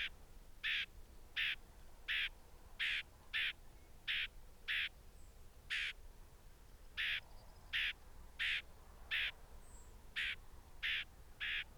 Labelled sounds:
Common Whitethroat (Curruca communis)
- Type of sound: call